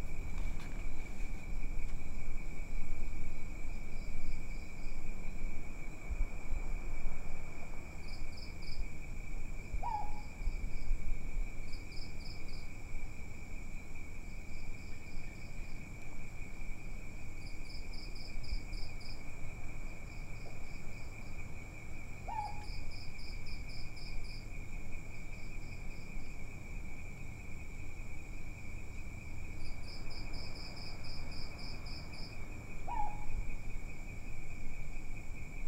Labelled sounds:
Collared Scops Owl (Otus lettia)
- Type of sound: song